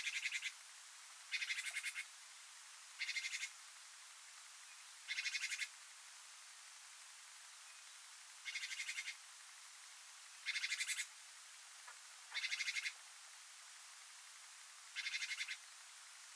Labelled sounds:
Great Tit (Parus major)
- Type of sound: call